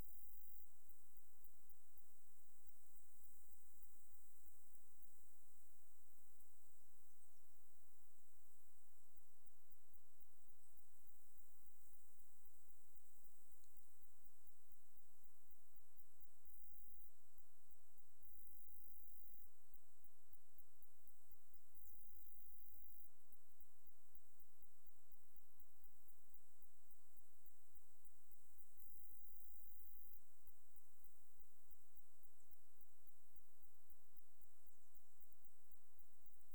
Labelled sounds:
Caribbean meadow katydid (Conocephalus cinereus)
- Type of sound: calling song